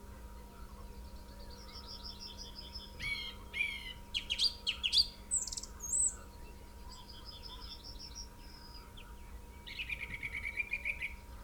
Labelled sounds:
Song Thrush (Turdus philomelos)
- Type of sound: song